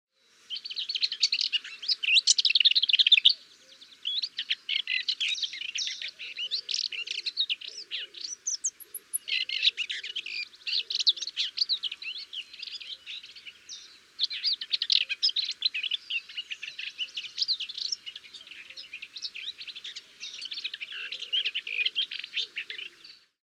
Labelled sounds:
Lesser Whitethroat (Curruca curruca)
- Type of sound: subsong
- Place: Le Dévoluy, Hautes-Alpes, Provence-Alpes-Côte d'Azur, France
- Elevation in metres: 1000
- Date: 2011-05-21